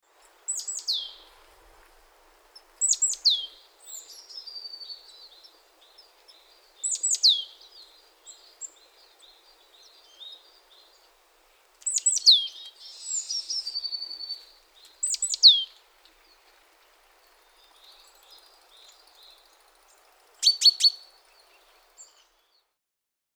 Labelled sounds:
Great Tit (Parus major)
- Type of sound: call
- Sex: male
- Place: Gmina Lipowiec Kościelny, mławski, mazowieckie, Poland
- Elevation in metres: 170
- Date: 2017-03-11 08:00